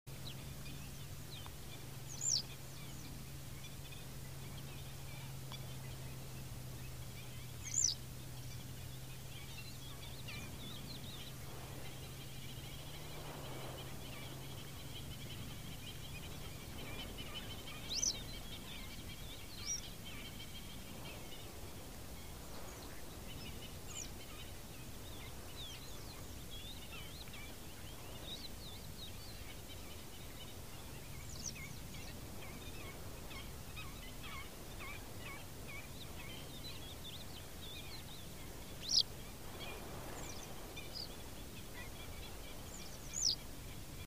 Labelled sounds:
Western Yellow Wagtail (Motacilla flava)
- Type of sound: song
- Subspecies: iberiae
- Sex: male
- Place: salinas de bonanza, sanlúcar de barrameda, cádiz, andalucía, Spain
- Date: 2016-06-18